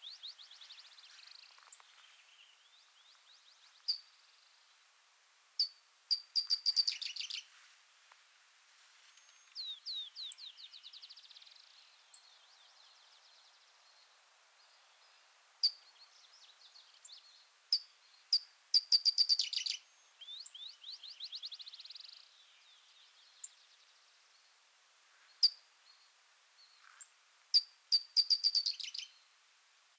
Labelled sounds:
California Towhee (Melozone crissalis)